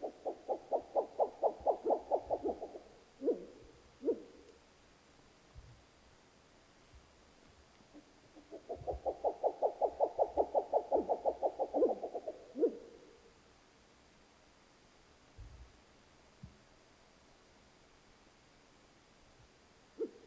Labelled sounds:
Mottled Owl (Strix virgata)